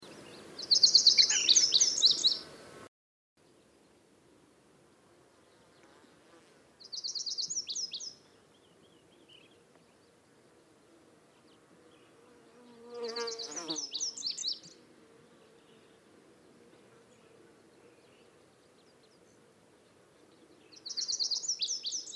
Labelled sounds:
Lazuli Bunting (Passerina amoena)
- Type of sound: song
- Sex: male
- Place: Blue Ridge Rd, Solano County, California, United States
- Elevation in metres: 750
- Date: 2021-05-05 07:42
- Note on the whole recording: Second individual from same general area; Area of huge (30,000 acre) burn from previous summer, full of Laz Buntings and Ash-throated Flycatchers